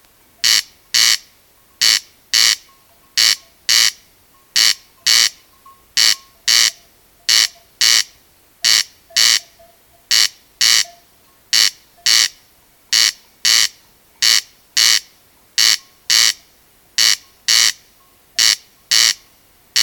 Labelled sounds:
Corn Crake (Crex crex)
- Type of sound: song